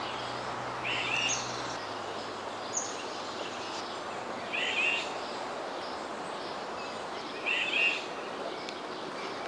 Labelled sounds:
Eurasian Golden Oriole (Oriolus oriolus)
- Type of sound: call
- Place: Coustaussa, Aude, Languedoc-Roussillon Midi-Pyrénées, France
- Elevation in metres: 320
- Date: 2016-06-07 07:00